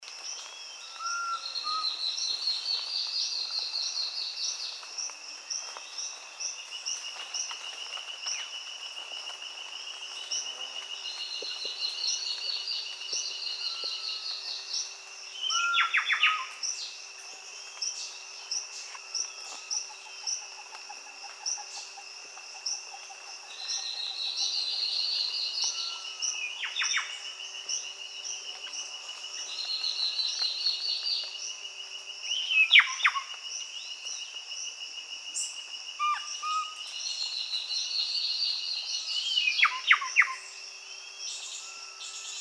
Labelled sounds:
Large-headed Flatbill (Ramphotrigon megacephalum)
- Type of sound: song
- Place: Portillo, S of Iberia, Madre de Dios, Peru
- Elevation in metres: 300
- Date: 2011-11-18 06:50
- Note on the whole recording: Natural vocalizations from a bird about 5m up in Guadua patch at edge of field. Note three vocalization types being given (single quiet 'hoo', the 'HOO-hoop' and the 'hoo-HOO')